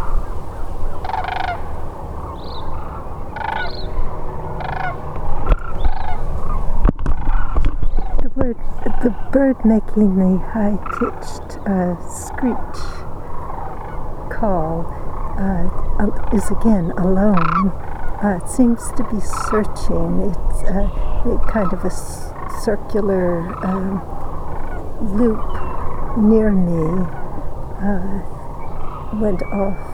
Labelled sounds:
Sandhill Crane (Antigone canadensis)
- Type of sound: call